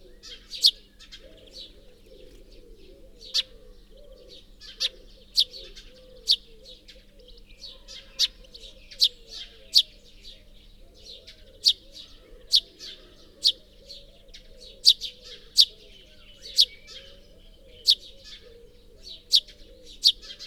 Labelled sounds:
Eurasian Tree Sparrow (Passer montanus)
- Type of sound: call